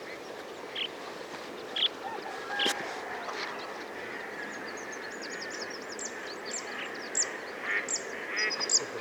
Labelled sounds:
Curlew Sandpiper (Calidris ferruginea)
- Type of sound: flight call
- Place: Marck, Pas-de-Calais, Hauts-de-France, France
- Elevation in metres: 0
- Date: 2021-09-05 07:00